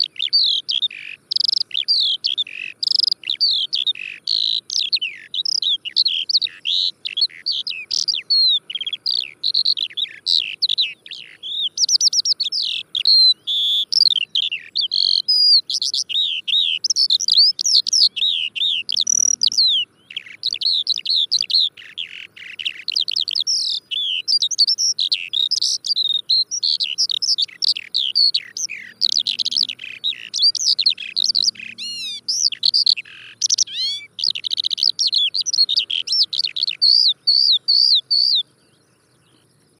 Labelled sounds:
Eurasian Skylark (Alauda arvensis)
- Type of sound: song